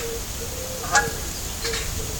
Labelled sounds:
Canada Goose (Branta canadensis)
- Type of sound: flight call
- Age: adult
- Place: Arrondissement Mechelen (near Bornem), Antwerpen, Vlaams Gewest, Belgium
- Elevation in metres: 10
- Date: 2022-07-24 08:45
- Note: Recorded with recforge II pro on smartphone. Birds where seen flying over house. As soon as the bird produced this call, the direction of the flock changed from N to NW